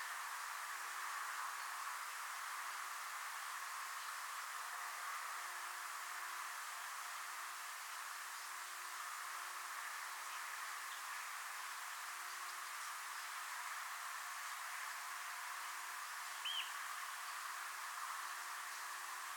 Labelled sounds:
Eurasian Oystercatcher (Haematopus ostralegus)
- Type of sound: flight call